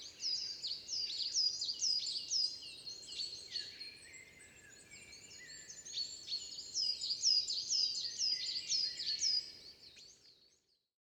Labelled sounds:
Coal Tit (Periparus ater)
- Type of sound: song